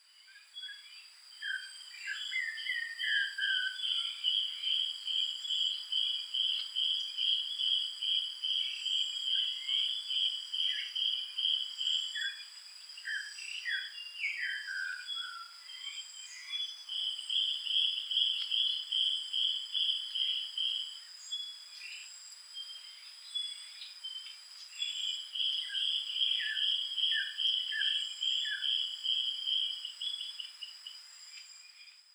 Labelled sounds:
Sharpe's Apalis (Apalis sharpii)
- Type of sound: song
- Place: Parc National de la Forêt du Banco, Abidjan, Ivory Coast
- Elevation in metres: 30
- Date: 2017-04-08 11:00